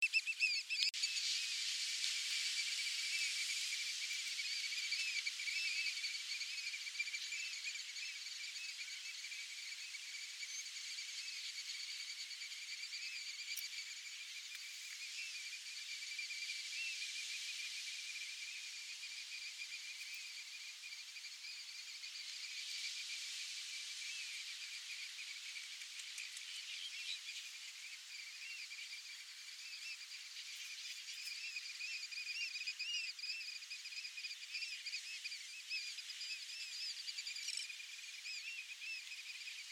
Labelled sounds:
American Oystercatcher (Haematopus palliatus)
- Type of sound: flight call
- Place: Pantanos de Villa playa, Lima, Peru
- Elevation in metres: 0
- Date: 2017-01-21 11:30
- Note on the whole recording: Recording amplified and filtered